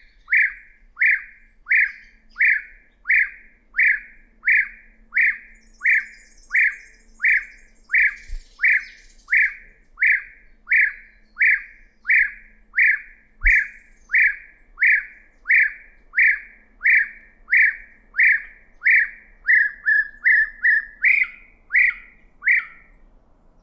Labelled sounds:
Tawny-breasted Tinamou (Nothocercus julius)
- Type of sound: song